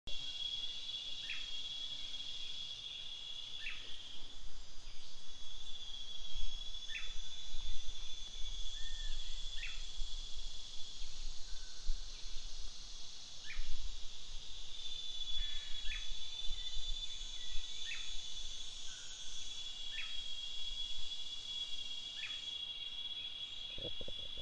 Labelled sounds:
Blue Manakin (Chiroxiphia caudata)
- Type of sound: song
- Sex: male
- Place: Guapiara, São Paulo, Brazil
- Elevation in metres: 800
- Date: 2019-12-29 09:24